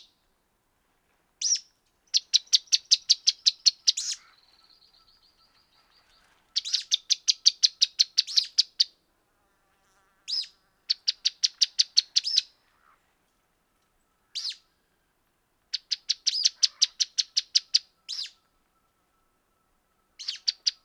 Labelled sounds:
Bolivian Earthcreeper (Tarphonomus harterti)
- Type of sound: call, song
- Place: Rio Mizque canyon mouth, W Saipina, Santa Cruz, Bolivia
- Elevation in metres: 1400
- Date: 2013-08-17 10:45
- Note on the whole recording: song and calls from the same pair of birds as in XC189907, in response to playback